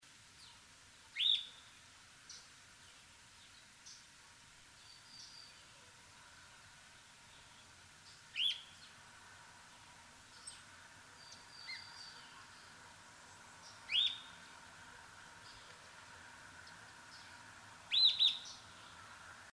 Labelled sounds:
White-crested Elaenia (Elaenia albiceps)
- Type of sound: call
- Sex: male
- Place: Pozo Almonte (near La Huayca), Tamarugal, Región de Tarapacá, Chile
- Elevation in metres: 1000
- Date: 2017-02-07 07:00